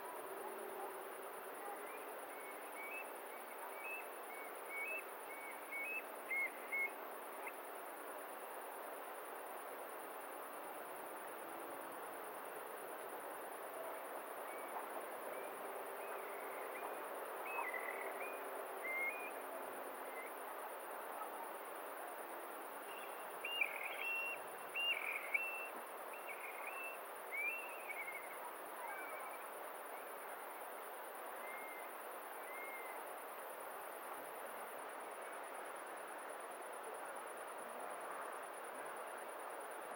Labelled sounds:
Eurasian Stone-curlew (Burhinus oedicnemus)